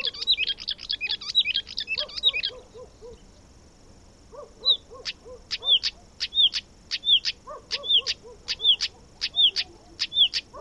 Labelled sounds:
Blyth's Reed Warbler (Acrocephalus dumetorum)
- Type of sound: song